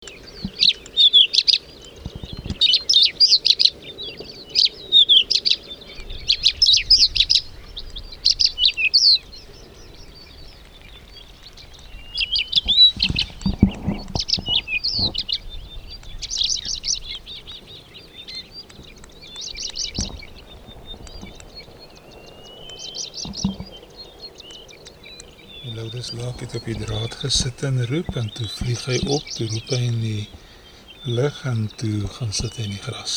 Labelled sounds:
Melodious Lark (Mirafra cheniana)
- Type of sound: imitation, song, mimicry/imitation
- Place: Philippolis rd site 3, Philippolis, Free State, South Africa
- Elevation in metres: 1500
- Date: 2021-12-20 11:00